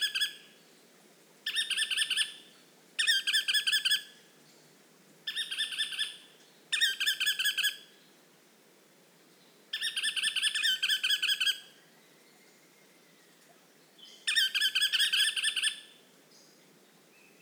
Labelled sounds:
White-eyed Foliage-gleaner (Automolus leucophthalmus)
- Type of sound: song